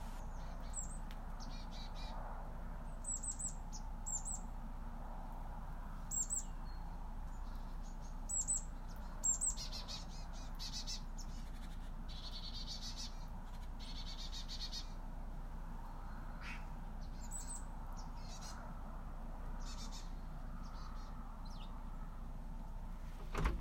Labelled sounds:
Marsh Tit (Poecile palustris)
- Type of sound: call
- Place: Uppsala, Uppsala län, Sweden
- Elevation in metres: 20
- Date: 2019-09-20 07:30